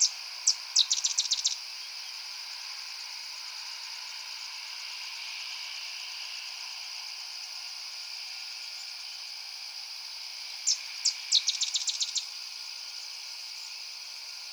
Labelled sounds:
Sedge Wren (Cistothorus stellaris)
- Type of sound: song